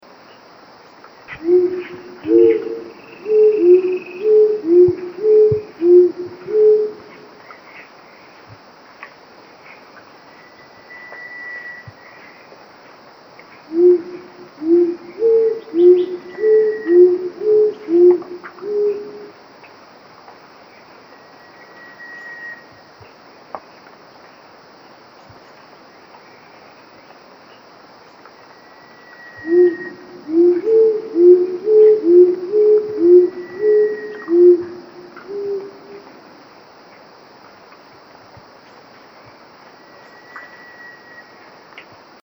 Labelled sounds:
Green-billed Coucal (Centropus chlororhynchos)
- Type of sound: song
- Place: Sinharaja NP, Ratnapura, Sri Lanka
- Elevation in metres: 500
- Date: 2014-12-13